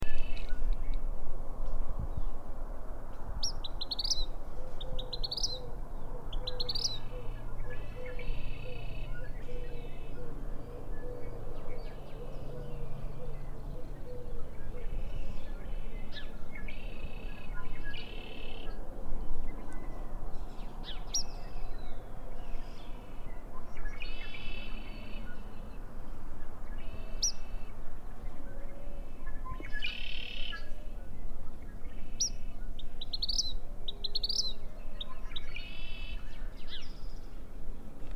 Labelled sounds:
Scarlet Flycatcher (Pyrocephalus rubinus)
- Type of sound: song
- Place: Highline State Park, Mack, Colorado, United States
- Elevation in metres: 1300
- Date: 2008-04-01 07:40
- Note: out-of-range bird